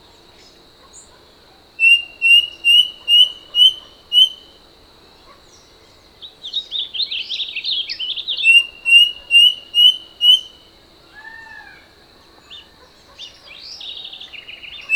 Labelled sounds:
Striped Cuckoo (Tapera naevia)
- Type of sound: call
- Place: Boituva, São Paulo, Brazil
- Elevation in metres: 550
- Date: 2019-09-08 07:30